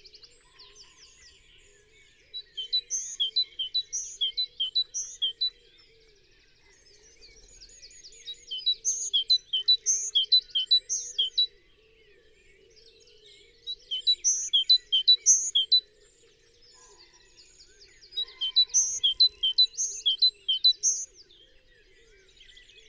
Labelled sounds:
Great Tit (Parus major)
- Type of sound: call